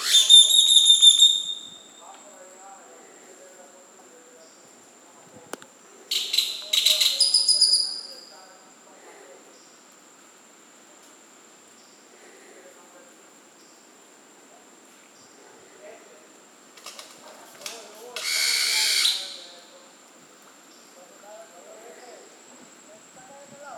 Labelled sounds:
Great-tailed Grackle (Quiscalus mexicanus)
- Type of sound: song